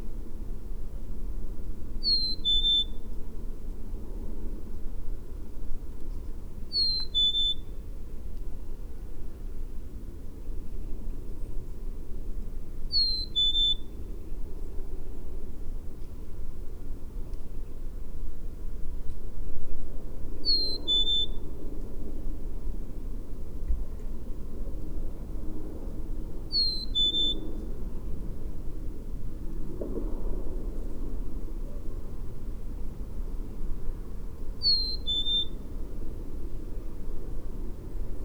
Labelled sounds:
Black-capped Chickadee (Poecile atricapillus)